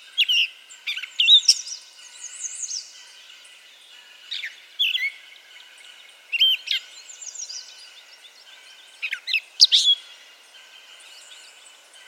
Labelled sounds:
Grey Catbird (Dumetella carolinensis)
- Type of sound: song